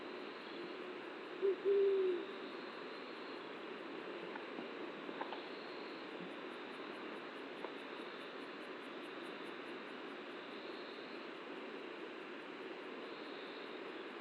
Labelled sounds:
Brown Wood Owl (Strix leptogrammica)
- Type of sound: song